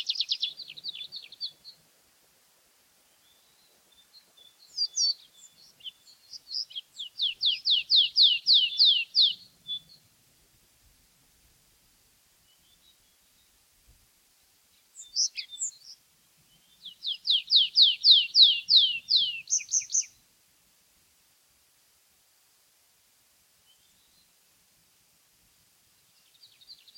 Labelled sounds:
Semicollared Flycatcher (Ficedula semitorquata)
- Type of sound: song